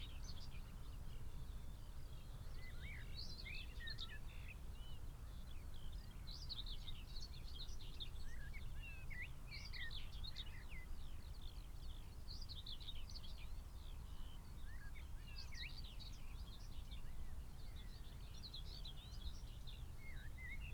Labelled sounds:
Common Whitethroat (Curruca communis)
- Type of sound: song